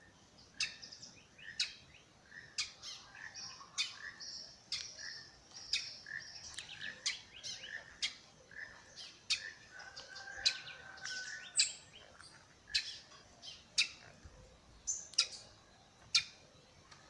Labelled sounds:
Black-striped Sparrow (Arremonops conirostris)
- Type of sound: call
- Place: El Valle de Antón, Coclé Province, Panama
- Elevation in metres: 600
- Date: 2020-11-22 09:07